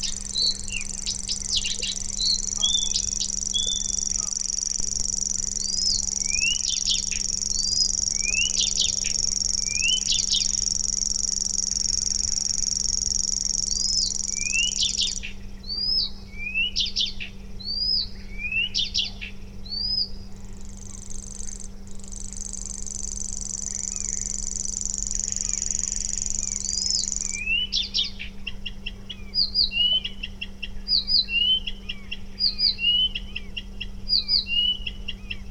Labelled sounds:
Common Grasshopper Warbler (Locustella naevia)
- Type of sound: song